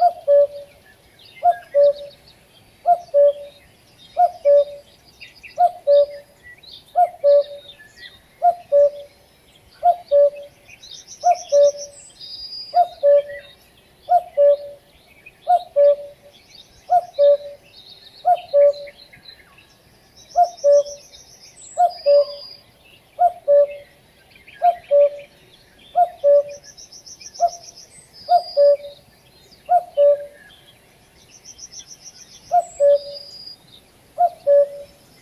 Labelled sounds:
Common Cuckoo (Cuculus canorus)
- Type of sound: song